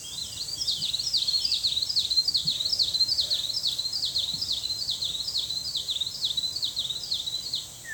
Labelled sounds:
Green-backed Gerygone (Gerygone chloronota)
- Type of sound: song
- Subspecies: chloronota
- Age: adult
- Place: Lee Point, Darwin Municipality, Northern Territory, Australia
- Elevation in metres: 10
- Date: 2021-10-26 09:40
- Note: typical reeling song